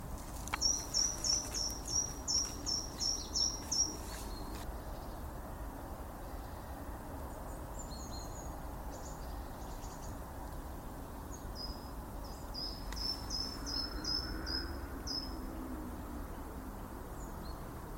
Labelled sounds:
Short-toed Treecreeper (Certhia brachydactyla)
- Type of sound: call
- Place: Heiligenberganlage, Heidelberg, Germany
- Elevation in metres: 400
- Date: 2021-11-23 09:47